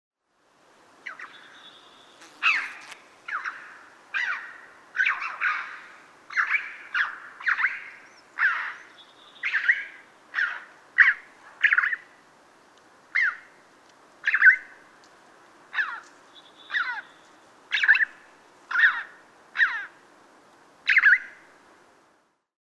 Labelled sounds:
Red-billed Chough (Pyrrhocorax pyrrhocorax)
- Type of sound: call
- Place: Forested valley around Dulan, Qinghai, China
- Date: 2019-07-08 10:00